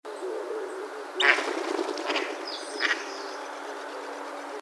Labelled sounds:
Mallard (Anas platyrhynchos)
- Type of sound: flight call
- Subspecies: platyrhynchos
- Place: Maoershan (nr Forest Research Station), Heilongjiang Province, China
- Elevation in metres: 360
- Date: 2012-07-13 06:50
- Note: Brief cut of a bird taking off. Breeding on the ponds here, with chicks hiding in the marshy vegetation